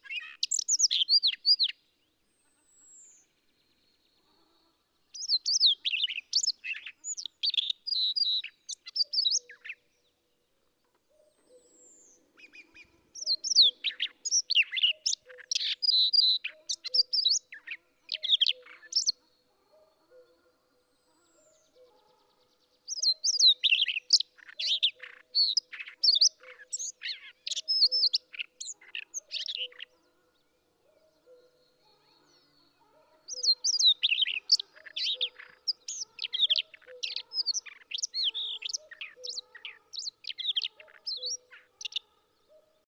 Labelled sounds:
Siberian Rubythroat (Calliope calliope)
- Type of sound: song